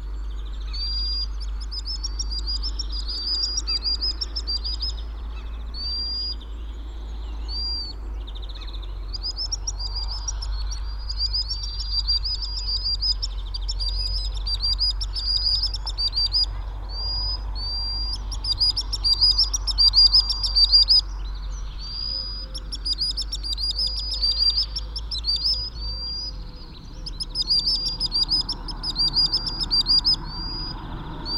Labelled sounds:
Common Sandpiper (Actitis hypoleucos)